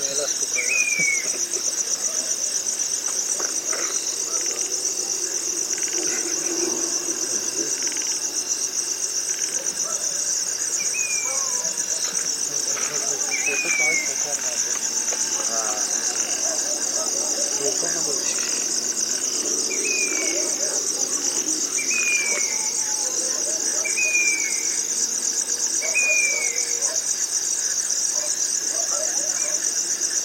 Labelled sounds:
Grey-bellied Cuckoo (Cacomantis passerinus)
- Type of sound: song